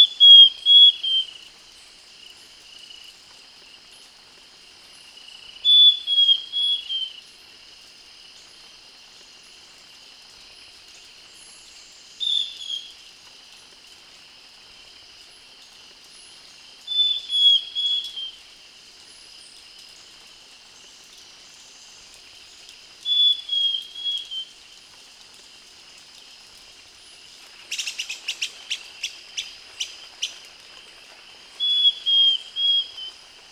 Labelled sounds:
Cordillera Azul Antbird (Myrmoderus eowilsoni)